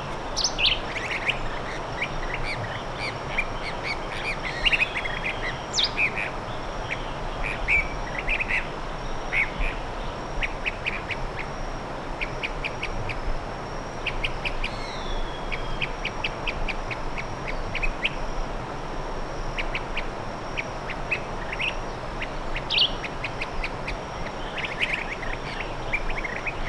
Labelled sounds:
Brown-crested Flycatcher (Myiarchus tyrannulus)